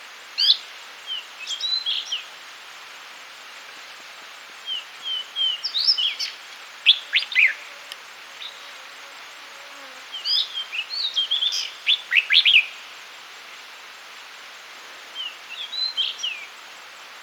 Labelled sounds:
Pied Bush Chat (Saxicola caprata)